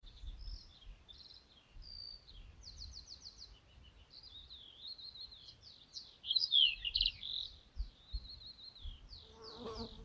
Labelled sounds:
Black-headed Bunting (Emberiza melanocephala)
- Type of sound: song
- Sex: male
- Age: adult
- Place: Čajkovci, Općina Vrpolje, Brodsko-posavska županija, Croatia
- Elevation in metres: 80
- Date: 2023-06-25 08:00
- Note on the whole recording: singing from a small tree near agricultural fields with weedy patches